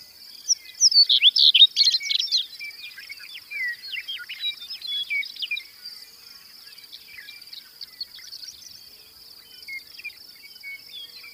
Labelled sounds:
Chestnut-collared Longspur (Calcarius ornatus)